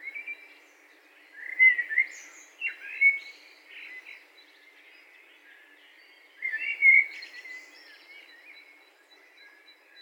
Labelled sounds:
Common Blackbird (Turdus merula)
- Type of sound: song